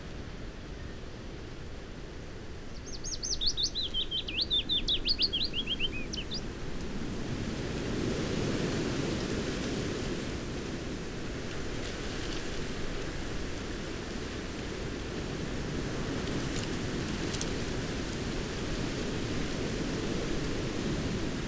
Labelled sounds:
Willow Warbler (Phylloscopus trochilus)
- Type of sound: song
- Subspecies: trochilus
- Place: Mendip District, (near Westhay), Somerset, England, United Kingdom
- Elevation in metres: 10
- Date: 2019-04-27 06:41